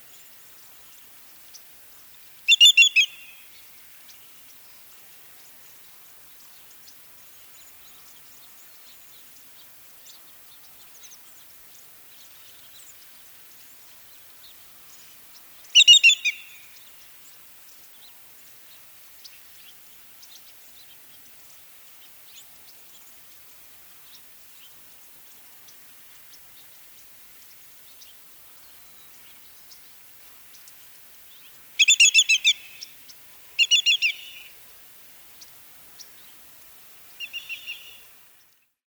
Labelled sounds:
Greater Yellowlegs (Tringa melanoleuca)